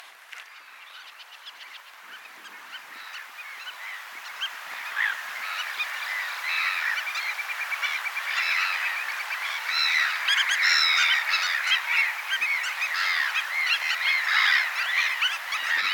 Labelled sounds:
Hudsonian Godwit (Limosa haemastica)
- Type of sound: call
- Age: adult
- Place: Ancud, Chiloé Province, Los Lagos, Chile
- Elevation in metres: 40
- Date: 2023-11-04 10:00
- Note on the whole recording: Natural vocalizations from group of 100+ individuals on a sandy ocean beach. Noticeable background calls from gulls